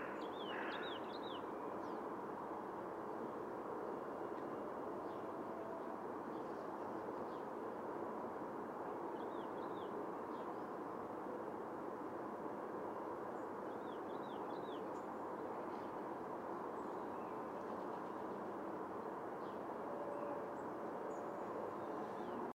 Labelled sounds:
Woodlark (Lullula arborea)
- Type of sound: flight call